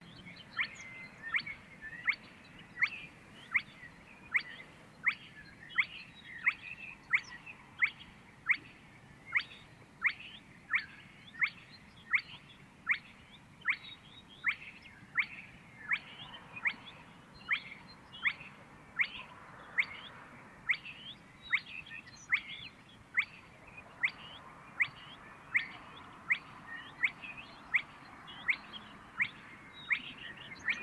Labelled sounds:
Spotted Crake (Porzana porzana)
- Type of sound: song
- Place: Dahme-Spreewald (near Zeuthen), Brandenburg, Germany
- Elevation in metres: 30
- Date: 2018-04-21 05:05